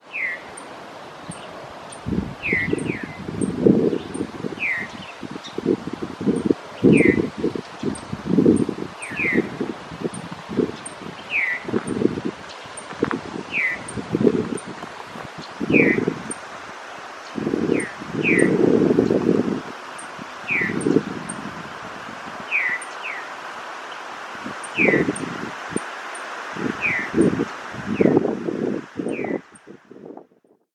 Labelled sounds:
Veery (Catharus fuscescens)
- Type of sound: call
- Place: West Rutland Powerline Cut, Rutland County, Vermont, United States
- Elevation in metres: 260
- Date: 2016-06-08 14:56